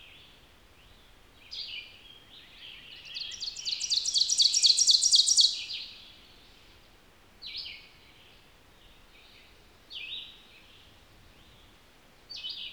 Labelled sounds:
Ovenbird (Seiurus aurocapilla)
- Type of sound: song